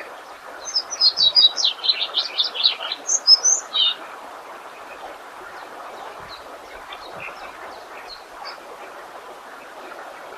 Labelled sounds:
Semicollared Flycatcher (Ficedula semitorquata)